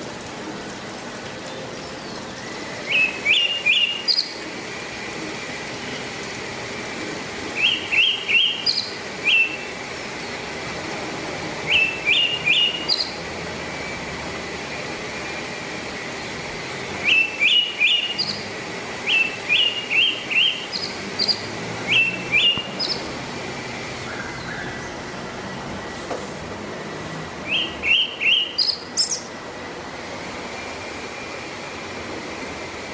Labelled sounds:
Chiguanco Thrush (Turdus chiguanco)
- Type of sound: song